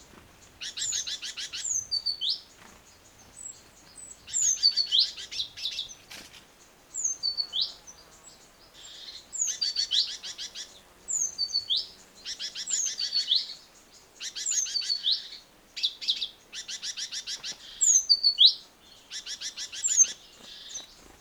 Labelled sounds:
Great Tit (Parus major)
- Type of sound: call